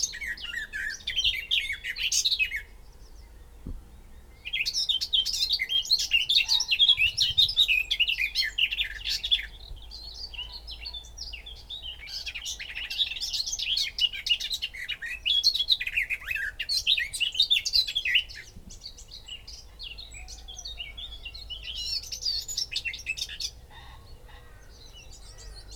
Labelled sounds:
Garden Warbler (Sylvia borin)
- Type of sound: song